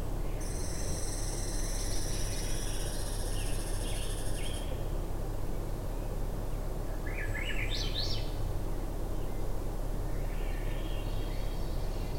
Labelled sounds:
Swainson's Thrush (Catharus ustulatus)
- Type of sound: song